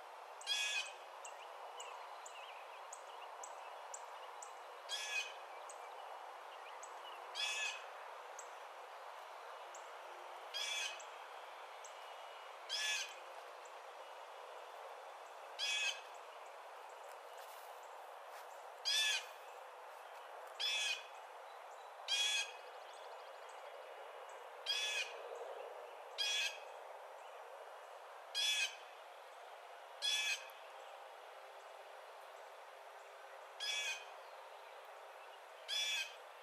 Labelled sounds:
Blue Jay (Cyanocitta cristata)
- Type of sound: call